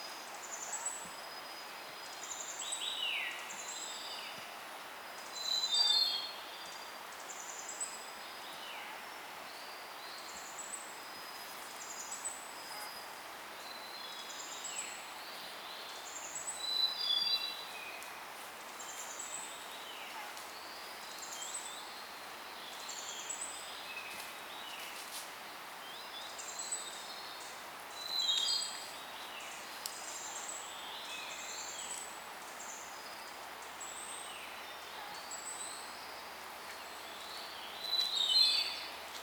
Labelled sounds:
Fire-breasted Flowerpecker (Dicaeum ignipectus)
- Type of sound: song
- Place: Mount Sylvia, Taiwan
- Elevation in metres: 3100
- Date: 2020-06-23 17:30